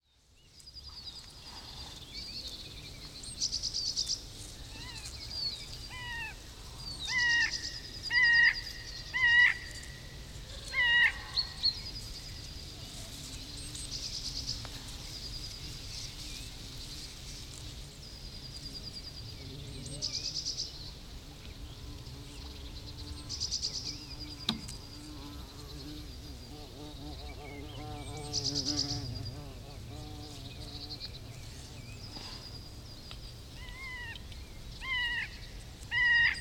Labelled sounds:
Horned Grebe (Podiceps auritus)
- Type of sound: call
- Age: adult
- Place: Läskär, Torö, Sweden
- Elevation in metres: 0
- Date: 2022-04-23 10:00
- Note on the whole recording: 'kreah' call from adult on breeding territory